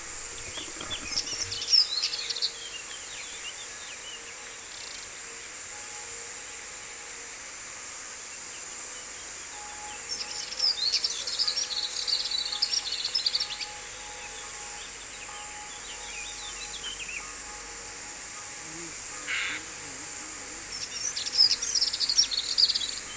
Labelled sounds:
Marmora's Warbler (Curruca sarda)
- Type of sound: song
- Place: Col de Saint-Eustache, Corse-du-Sud, Corse, France
- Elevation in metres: 986
- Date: 2016-07-22 12:00
- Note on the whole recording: Clearly seen long-tailed Sylvia with evenly dark-grey upper side and evenly pale gray underside. Recorded at the very spot XC327966 and XC327968 were recorded, potentially the same bird. In the background Moltoni's Warbler (Sylvia subalpina) can be heard at 00:04 and a Dartford Warbler (Sylvia undata) is calling at 04:20 and 04:27